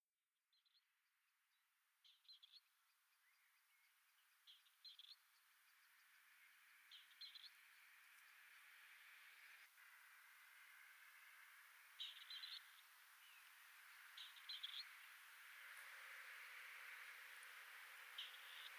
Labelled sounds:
Grey Partridge (Perdix perdix)
- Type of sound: song
- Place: Bi-Babenhausen, Haferstraße (near Bielefeld), Detmold, Nordrhein-Westfalen, Germany
- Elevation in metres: 110
- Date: 2021-02-22 18:20